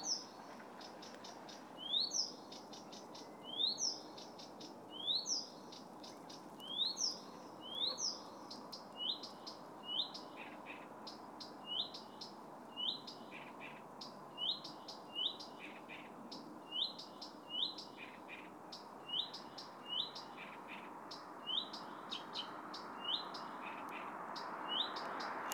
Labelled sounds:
Blyth's Reed Warbler (Acrocephalus dumetorum)
- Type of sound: song